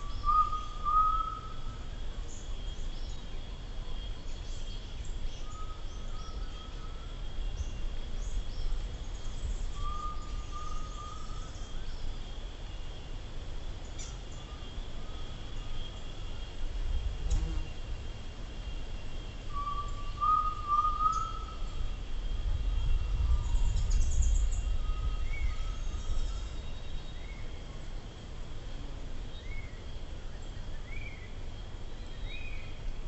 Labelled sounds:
Undulated Tinamou (Crypturellus undulatus)
- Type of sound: song